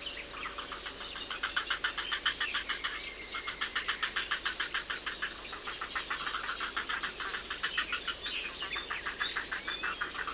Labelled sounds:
Grey Heron (Ardea cinerea)
- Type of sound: call